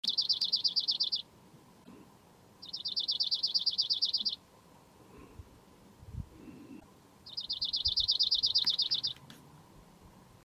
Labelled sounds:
Cirl Bunting (Emberiza cirlus)
- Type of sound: song
- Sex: male
- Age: adult
- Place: North Athens Regional Unit, Attica, Decentralized Administration of Attica, Greece
- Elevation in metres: 700
- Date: 2023-04-21 09:30